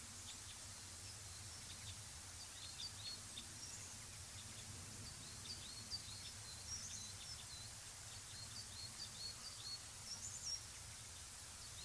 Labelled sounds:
Coal Tit (Periparus ater)